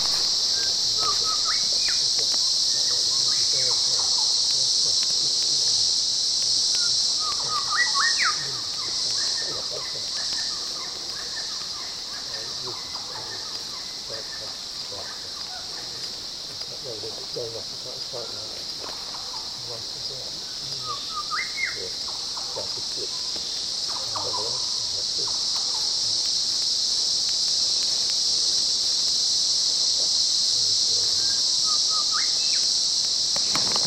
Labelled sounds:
Rufous Shrikethrush (Colluricincla rufogaster)
- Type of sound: call
- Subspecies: normani
- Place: Rainforest Camp, Iron Range National Park, Cape York Peninsula, Queensland, Australia
- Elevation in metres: 40
- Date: 2020-01-09 16:00
- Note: Rufuos Shrikethrush, one of 8 splits in the Not so Little shrikethrush assemblage